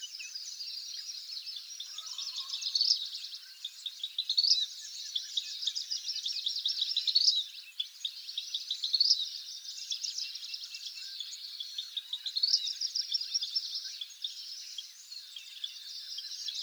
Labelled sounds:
Vermilion Flycatcher (Pyrocephalus obscurus)
- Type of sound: dawn song